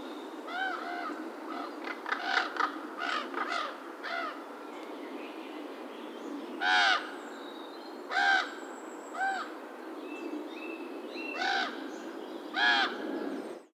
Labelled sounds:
Northern Raven (Corvus corax)
- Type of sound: call